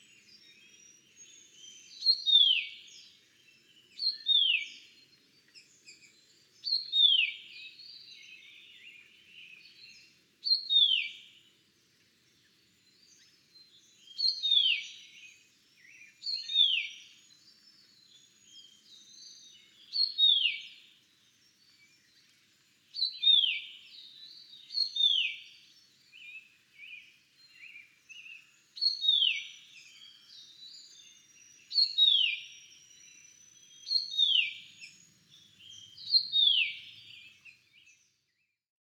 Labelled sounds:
Buff-breasted Babbler (Pellorneum tickelli)
- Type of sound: song